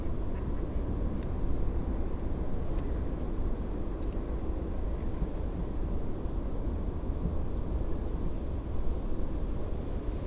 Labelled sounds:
Goldcrest (Regulus regulus)
- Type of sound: call
- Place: Arrondissement de Liège (near Grâce-Hollogne), Liège, Région Wallonne, Belgium
- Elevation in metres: 190
- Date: 2023-12-08 11:30